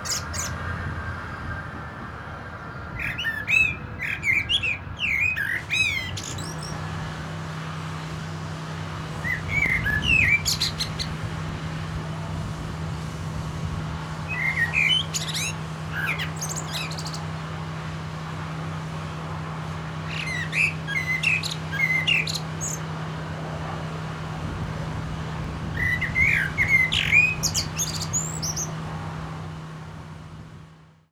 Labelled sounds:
Common Blackbird (Turdus merula)
- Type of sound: song